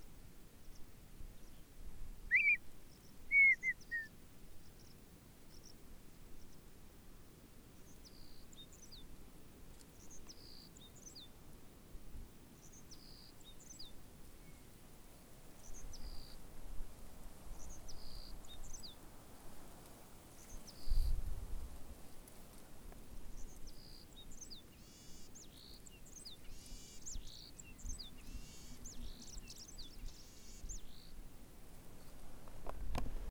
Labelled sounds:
Hellmayr's Pipit (Anthus hellmayri)
- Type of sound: song